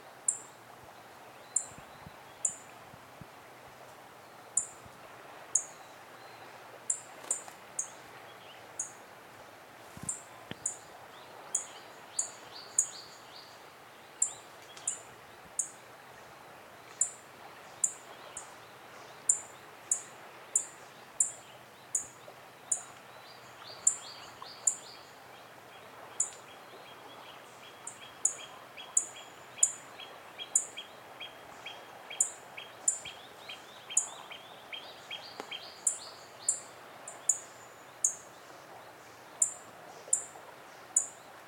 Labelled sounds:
Yellow-throated Bunting (Emberiza elegans)
- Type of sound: call
- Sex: male
- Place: Gunsan, Jeollabuk-do, South Korea
- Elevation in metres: 20
- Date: 2021-06-04 07:00